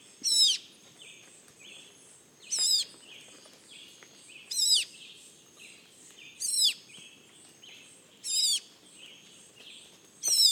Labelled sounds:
St. Lucia Oriole (Icterus laudabilis)
- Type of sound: call